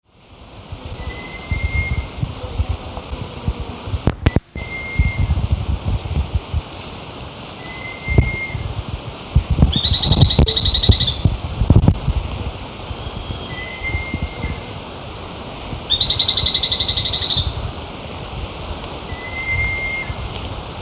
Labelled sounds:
Bicolored Antpitta (Grallaria rufocinerea)
- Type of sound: song
- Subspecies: romeroana
- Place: Sucumbíos: 3 km E Santa Bárbara, Ecuador
- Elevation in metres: 2700
- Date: 1999-11-11 10:00